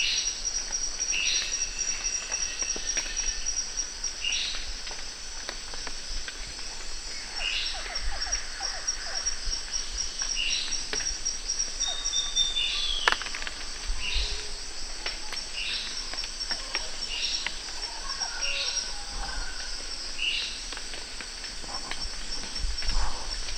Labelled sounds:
Southern Chestnut-tailed Antbird (Sciaphylax hemimelaena)